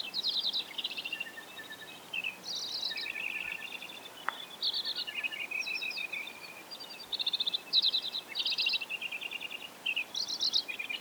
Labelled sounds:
Melodious Lark (Mirafra cheniana)